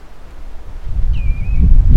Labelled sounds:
Common Redshank (Tringa totanus)
- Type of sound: nocturnal flight call
- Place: Great Britain (near Caister-on-Sea), Norfolk, England, United Kingdom
- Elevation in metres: 10
- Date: 2020-08-14 11:10